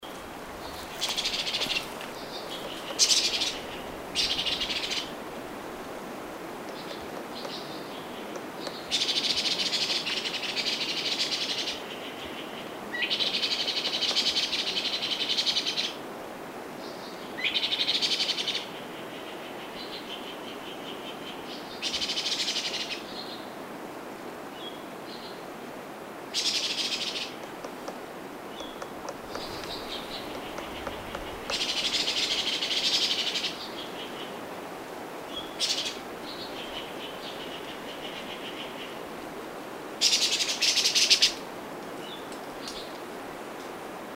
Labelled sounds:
Hoary-throated Barwing (Actinodura nipalensis)
- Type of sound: call
- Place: Sengor, Bhutan
- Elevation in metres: 3000
- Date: 2012-11-17 08:30
- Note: Several birds seen and heard here moving through deciduous woodland next to the road at our campsite. Managed to take a path down slope to get under the canopy where they were moving through to get some pictures